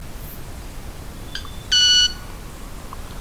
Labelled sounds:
Club-winged Manakin (Machaeropterus deliciosus)
- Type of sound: lekking
- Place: Reserva Las Grallarias, Mindo, Pichincha, Ecuador
- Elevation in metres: 2100
- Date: 2011-07-25 9:00
- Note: Sound produced by wing movements during lekking. Recorded at a remarkable high elevation for the species